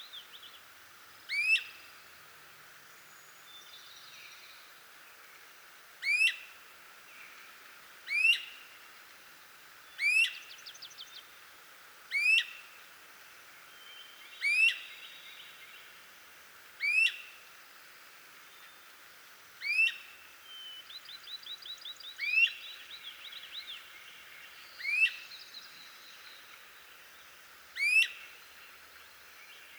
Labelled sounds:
Great Crested Flycatcher (Myiarchus crinitus)
- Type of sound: call